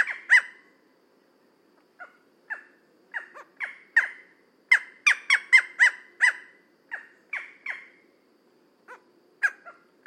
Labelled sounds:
Barred Forest Falcon (Micrastur ruficollis)
- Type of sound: song